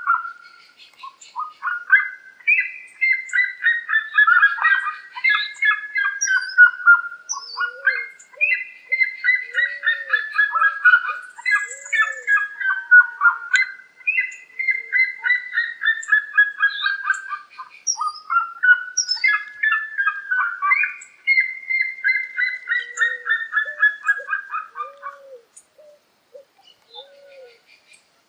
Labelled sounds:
Red-legged Seriema (Cariama cristata)
- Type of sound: song